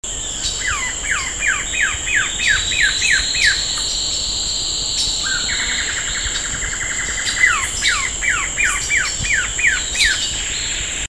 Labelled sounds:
Black-crested Antshrike (Sakesphorus canadensis)
- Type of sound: call
- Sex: male
- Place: Arapahu, Muskita krikri, Suriname
- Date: 2005-06-05